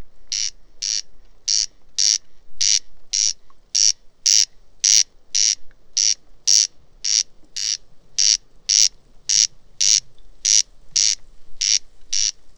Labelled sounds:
Corn Crake (Crex crex)